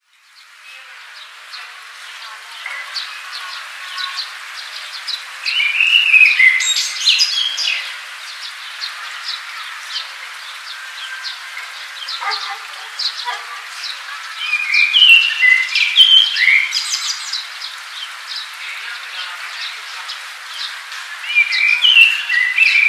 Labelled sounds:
Common Blackbird (Turdus merula)
- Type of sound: song
- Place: Chania, Crete, Crete Region, Greece
- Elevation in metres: 20
- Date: 2017-11-15 13:32